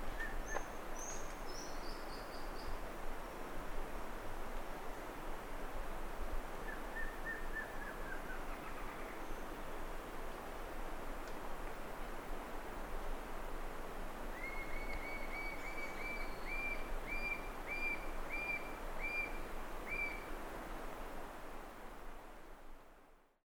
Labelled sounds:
Coppery-chested Jacamar (Galbula pastazae)
- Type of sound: song